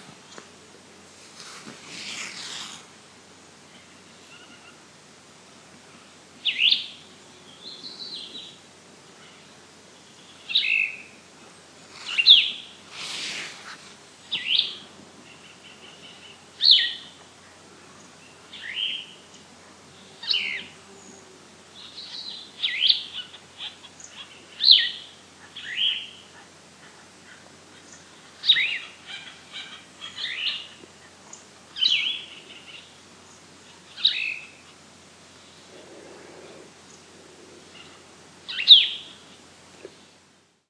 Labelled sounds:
Plumbeous Vireo (Vireo plumbeus)
- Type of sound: song